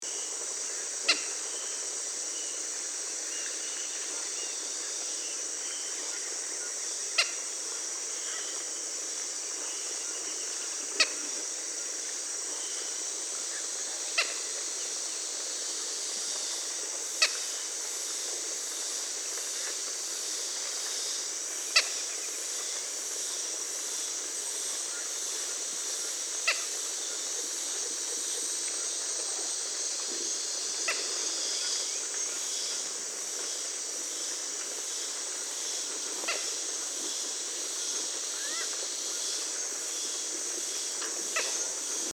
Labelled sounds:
Bicolored Hawk (Accipiter bicolor)
- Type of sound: call
- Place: Cristalino Jungle Lodge, MT, Brazil
- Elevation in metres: 250
- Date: 2009-10-18 17:00
- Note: single call notes given almost constantly by this bird for a long period of time